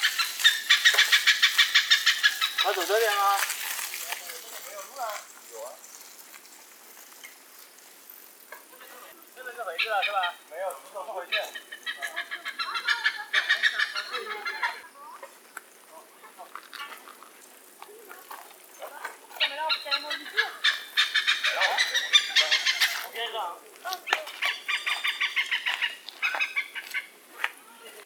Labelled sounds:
Oriental Pied Hornbill (Anthracoceros albirostris)
- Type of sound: call